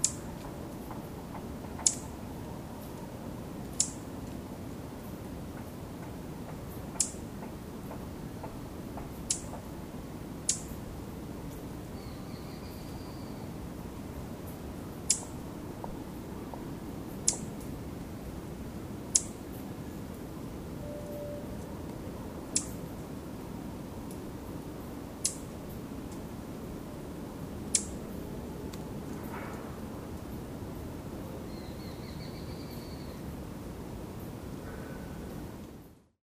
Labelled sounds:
Asian Stubtail (Urosphena squameiceps)
- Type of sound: call